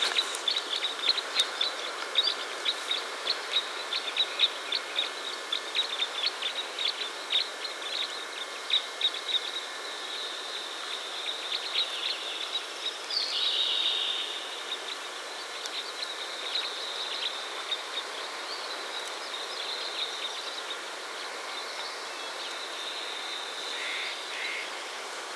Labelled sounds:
Red Crossbill (Loxia curvirostra)
- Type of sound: flight call
- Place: Road to Teplie Ozera, Irkutsk Oblast, Russian Federation
- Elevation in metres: 480
- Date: 2019-06-21 05:00